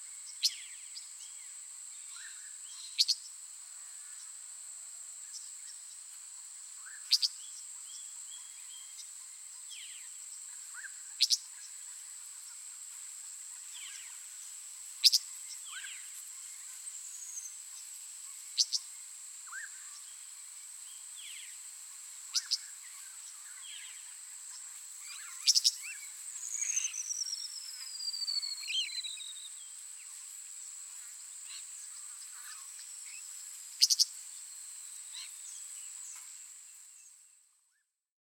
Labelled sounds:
Tawny Grassbird (Cincloramphus timoriensis)
- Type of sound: call